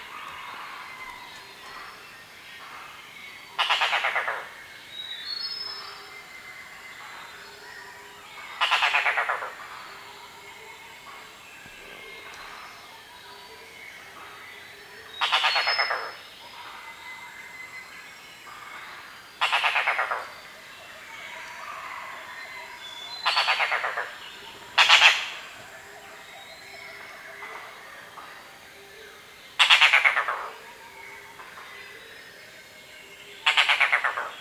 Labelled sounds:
Red-bearded Bee-eater (Nyctyornis amictus)
- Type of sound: song